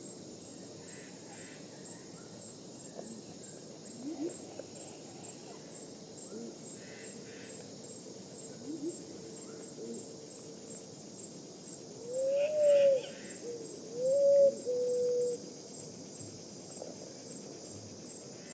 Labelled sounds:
Pied Cuckoo-Dove (Reinwardtoena browni)
- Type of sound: song